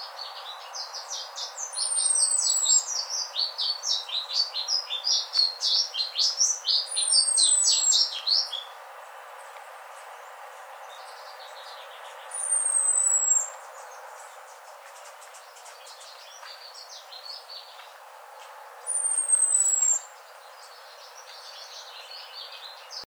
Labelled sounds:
Buff-breasted Mountain Tanager (Dubusia taeniata)
- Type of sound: song